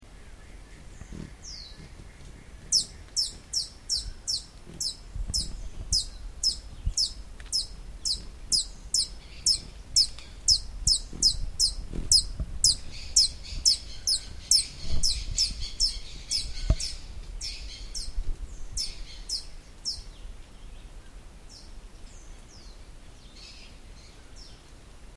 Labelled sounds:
Scale-throated Hermit (Phaethornis eurynome)
- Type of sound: call
- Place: Gleba maior Reserva Biológica Estadual do Sassafrás, Doutor Pedrinho, Santa Catarina, Brazil
- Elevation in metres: 920
- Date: 2008-09-12 7:20